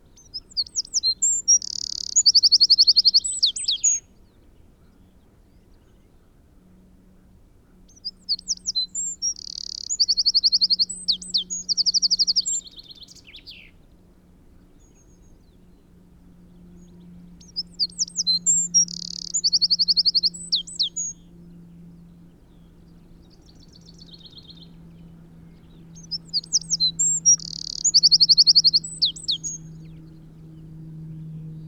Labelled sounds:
Eurasian Wren (Troglodytes troglodytes)
- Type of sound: song